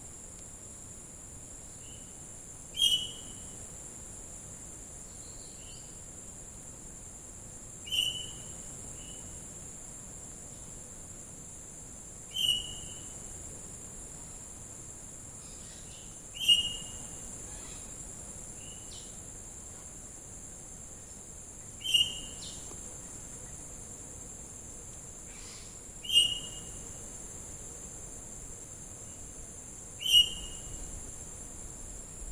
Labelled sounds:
Micronesian Starling (Aplonis opaca)
- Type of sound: call